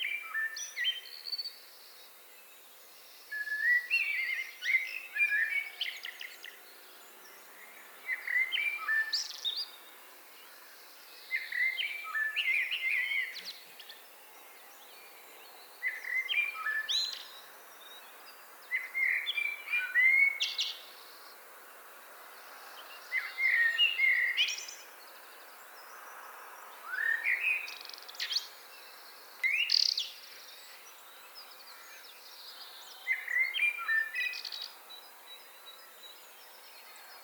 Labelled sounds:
Common Blackbird (Turdus merula)